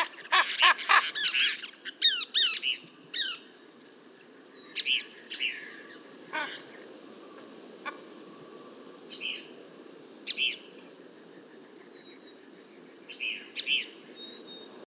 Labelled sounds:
Cassin's Kingbird (Tyrannus vociferans)